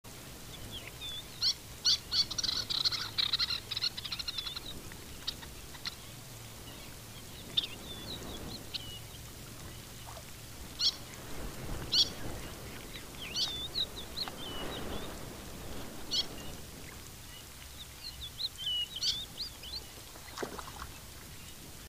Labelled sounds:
Little Tern (Sternula albifrons)
- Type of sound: flight call
- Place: salinas de bonanza, sanlúcar de barrameda, cádiz, andalucía, Spain
- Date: 2016-06-18